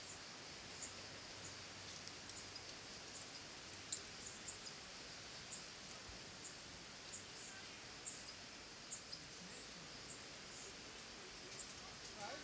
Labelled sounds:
Mediterranean Flycatcher (Muscicapa tyrrhenica)
- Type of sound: call